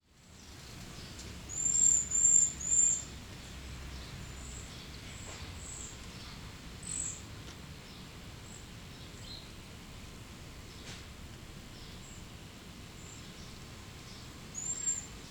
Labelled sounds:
Cedar Waxwing (Bombycilla cedrorum)
- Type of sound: call
- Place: Toronto, Toronto Division, Ontario, Canada
- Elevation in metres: 120
- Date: 2020-06-17 15:00